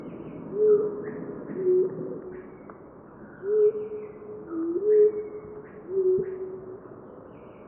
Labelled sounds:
Black-faced Coucal (Centropus melanops)
- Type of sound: song
- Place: Rajah Sikatuna NP, Bohol, Philippines
- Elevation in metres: 380
- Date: 2016-05-21 08:30